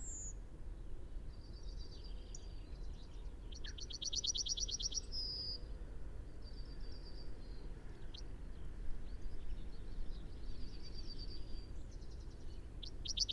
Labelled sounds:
Yellowhammer (Emberiza citrinella)
- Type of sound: song